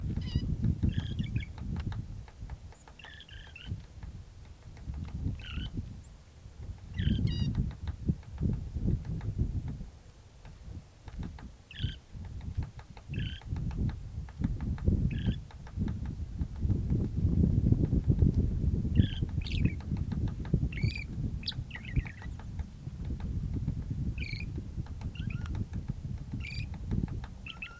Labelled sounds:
Loggerhead Shrike (Lanius ludovicianus)
- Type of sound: song
- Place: Piute Ponds, Los Angeles County, California, United States
- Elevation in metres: 700
- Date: 2016-01-02 15:24
- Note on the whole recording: Recorded at a range of about 8 meters out the window of a parked car. Tapping by a ladder-backed woodpecker is also audible. The woodpecker and the shrike were in the same tree roughly 3 meters from each other. Conditions were somewhat windy. Habitat: wetland in the Mojave Desert with a lot of water and desert scrub. Equipment: Sony PCM-M10 and a Sennheiser MKE-400. Modifications to the file: amplified by 20 dB